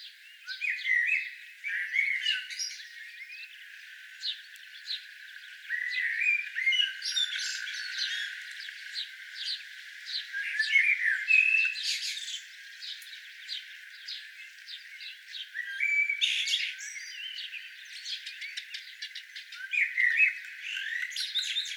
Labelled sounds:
Common Blackbird (Turdus merula)
- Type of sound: song